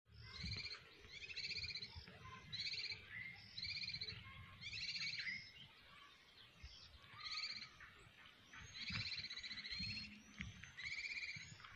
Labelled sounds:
Mbulu White-eye (Zosterops mbuluensis)
- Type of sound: call
- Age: adult
- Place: Loitokitok forest near the outward bound school, Kenya
- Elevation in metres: 1800
- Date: 2021-05-27 17:07
- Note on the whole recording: two birds with food items bothered by presence of a northern fiscal on a fence near the road